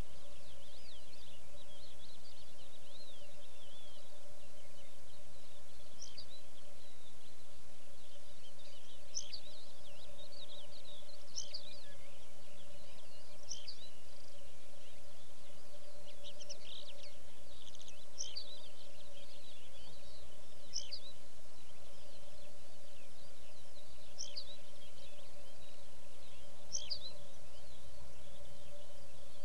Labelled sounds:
Tawny Pipit (Anthus campestris)